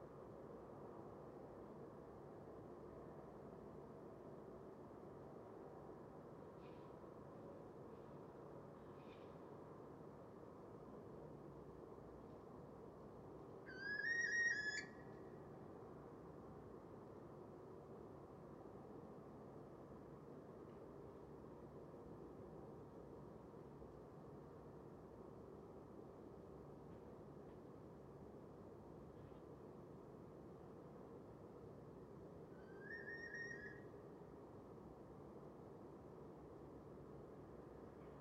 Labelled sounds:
Western Barn Owl (Tyto alba)
- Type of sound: flight call